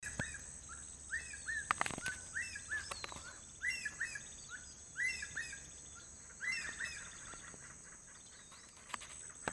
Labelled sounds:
Ornate Hawk-Eagle (Spizaetus ornatus)
- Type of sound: song
- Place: El portachelo, Urdaneta, Miranda, Venezuela
- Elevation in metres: 480
- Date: 2017-09-11 17:00
- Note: Sobrevolaba a baja altura y se poso en árbol llamado Rabo de Ratón y empezó a vocalizar